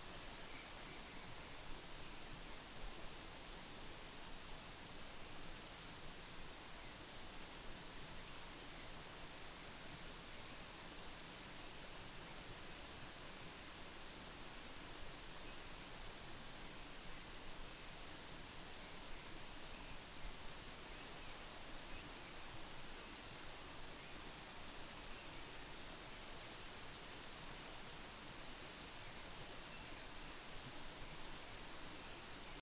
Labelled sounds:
Spectacled Prickletail (Siptornis striaticollis)
- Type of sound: call?